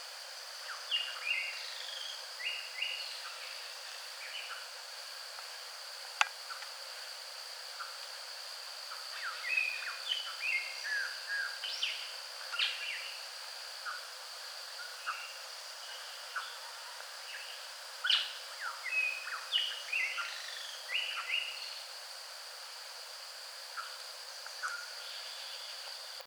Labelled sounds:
Blue Mockingbird (Melanotis caerulescens)
- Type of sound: song